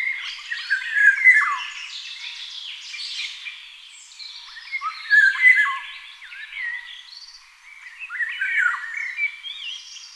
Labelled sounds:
Eurasian Golden Oriole (Oriolus oriolus)
- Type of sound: song